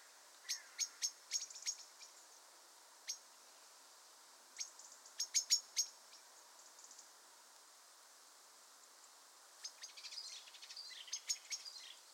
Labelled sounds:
Common Blackbird (Turdus merula)
- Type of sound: call